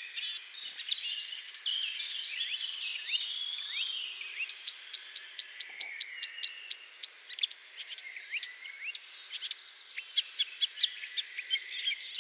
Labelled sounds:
Marsh Warbler (Acrocephalus palustris)